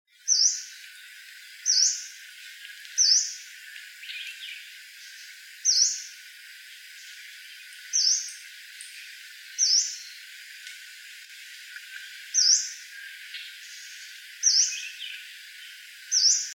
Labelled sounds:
Yellow-browed Warbler (Phylloscopus inornatus)
- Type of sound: call
- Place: Tambon Nam Nao, Amphoe Nam Nao, Chang Wat Phetchabun, Thailand
- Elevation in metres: 850
- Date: 2017-01-11 08:30